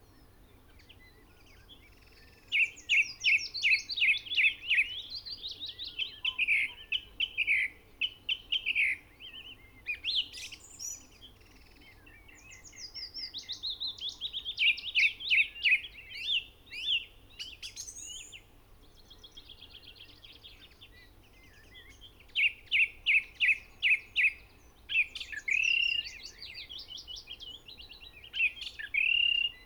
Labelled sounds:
Song Thrush (Turdus philomelos)
- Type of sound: song